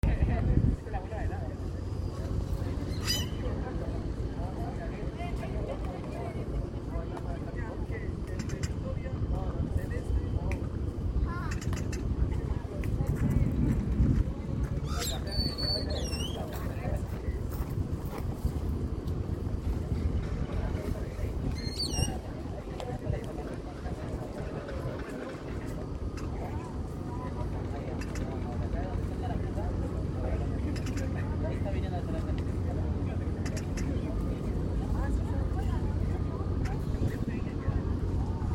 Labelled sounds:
Great-tailed Grackle (Quiscalus mexicanus)